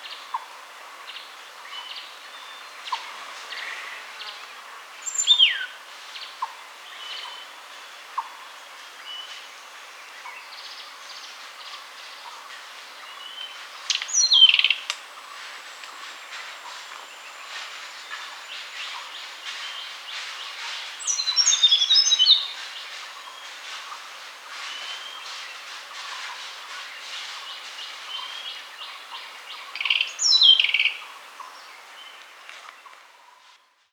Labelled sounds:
Blue-throated Blue Flycatcher (Cyornis rubeculoides)
- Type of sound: song